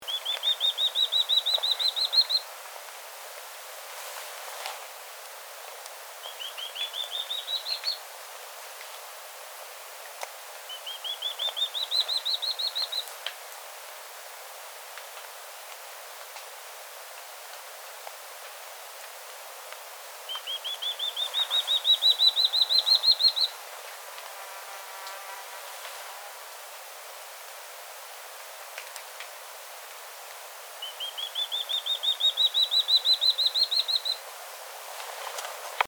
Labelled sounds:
Crescent-faced Antpitta (Grallaricula lineifrons)
- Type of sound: song
- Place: Acanama, Loja, Ecuador
- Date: 2007-12-20 08:22